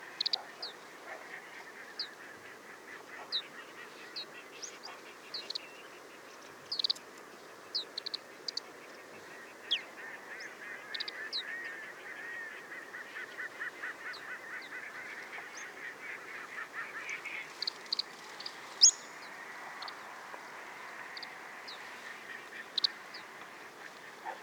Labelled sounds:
Lapland Longspur (Calcarius lapponicus)
- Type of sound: call, flight call
- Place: Marck, Pas-de-Calais, Hauts-de-France, France
- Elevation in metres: 0
- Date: 2020-10-03 14:00